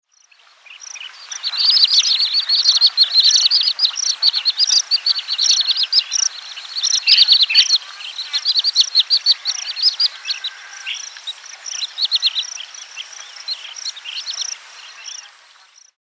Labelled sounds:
Wood Sandpiper (Tringa glareola)
- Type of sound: call
- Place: Kratie, Cambodia
- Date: 2002-03-21